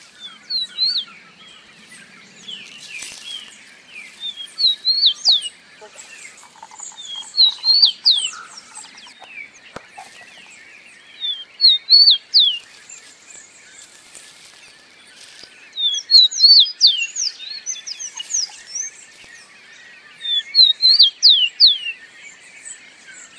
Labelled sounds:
Rufous-collared Sparrow (Zonotrichia capensis)
- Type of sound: song
- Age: adult
- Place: Nerópolis, Goiás-Fundação Paulo de Tarso, Brazil
- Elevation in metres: 850
- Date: 2021-09-16 7:58